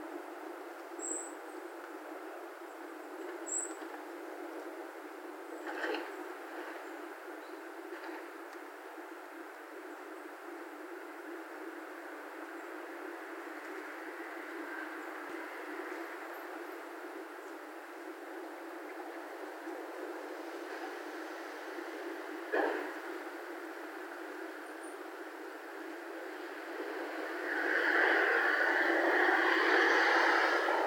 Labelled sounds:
Common Blackbird (Turdus merula)
- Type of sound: call